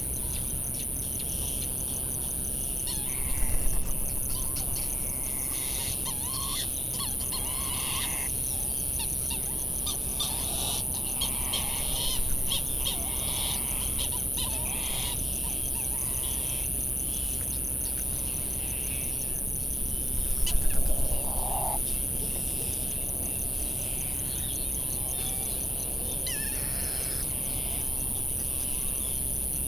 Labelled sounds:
Bonin Petrel (Pterodroma hypoleuca)